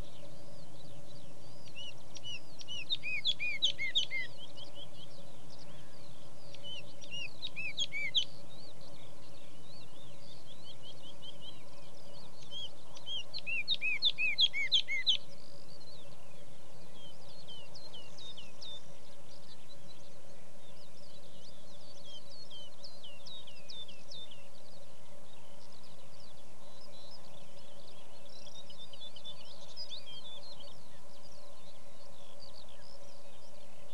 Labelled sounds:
Woodlark (Lullula arborea)
- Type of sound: song